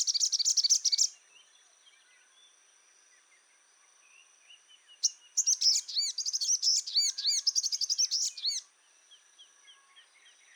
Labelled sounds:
Olive-backed Sunbird (Cinnyris jugularis)
- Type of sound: song